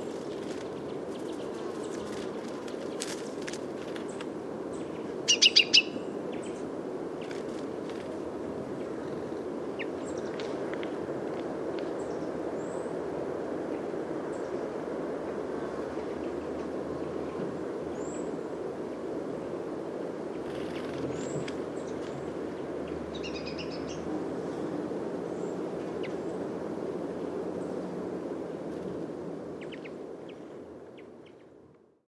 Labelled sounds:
Common Chaffinch (Fringilla coelebs)
- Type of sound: call